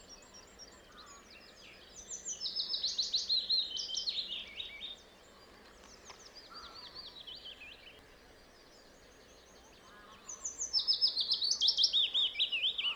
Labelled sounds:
Willow Warbler (Phylloscopus trochilus)
- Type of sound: song